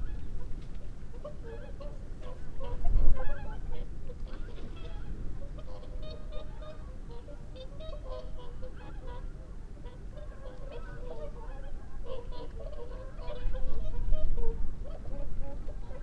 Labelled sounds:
Whooper Swan (Cygnus cygnus)